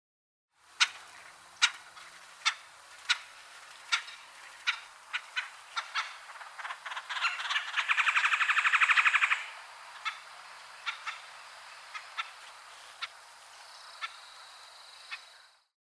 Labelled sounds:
Red-bellied Woodpecker (Melanerpes carolinus)
- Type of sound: call, flight call
- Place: River Lakes Conservation Area near Viera, Brevard Co, Florida, United States
- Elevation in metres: 0
- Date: 2014-03-02 08:48
- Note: two flew over an opening of an oak forest with one calling in flight, the second bird landed and called, the first bird flew back and called more in flight